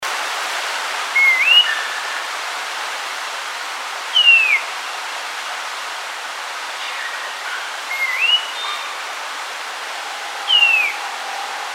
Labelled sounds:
Streaked Wren-Babbler (Gypsophila brevicaudata)
- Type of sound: song
- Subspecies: rufiventer
- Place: Di Linh District, Lâm Đồng, Vietnam
- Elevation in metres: 1100
- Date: 2014-03-14 07:35
- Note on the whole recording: Along a fast-running forested stream